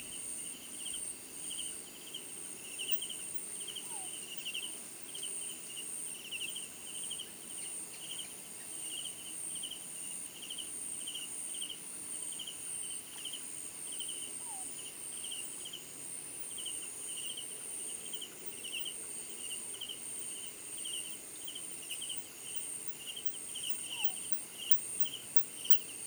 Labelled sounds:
Collared Scops Owl (Otus lettia)
- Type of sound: song